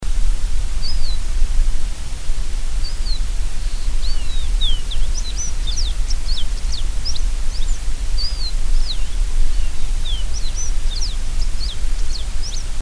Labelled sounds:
Copper Seedeater (Sporophila bouvreuil)
- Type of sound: song
- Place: Airport area of Comandatuba, Una, Bahia, Brazil
- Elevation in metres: 8
- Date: 2009-01-29